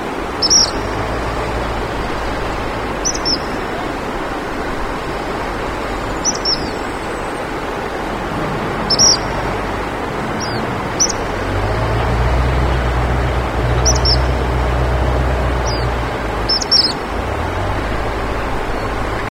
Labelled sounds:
Black Phoebe (Sayornis nigricans)
- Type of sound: song